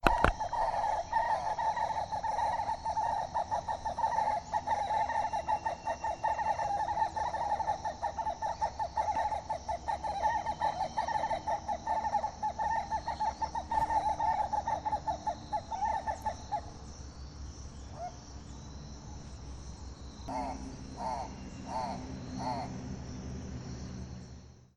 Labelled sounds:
Ross's Turaco (Tauraco rossae)
- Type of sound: call
- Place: Haut-Katanga, Katanga, Congo (Democratic Republic)
- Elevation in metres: 1200
- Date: 2017-12-27 07:00
- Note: Two Ross's and one Schalow's in the same tree, about 15 m above ground, near tree top. Recording modified to shorten call intervals and cut some background noise. No modification to the calls themselves